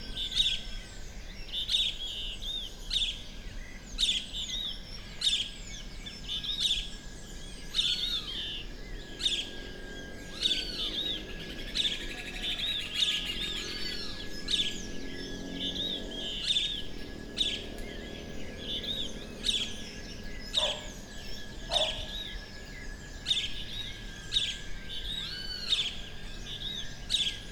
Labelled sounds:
Boat-billed Flycatcher (Megarynchus pitangua)
- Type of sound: call
- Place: Puerto Iguazú, Misiones, Argentina
- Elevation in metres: 160
- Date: 2022-12-08 05:21
- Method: in the hand
- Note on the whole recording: Llamadas antes del amanecer. Calls before dawn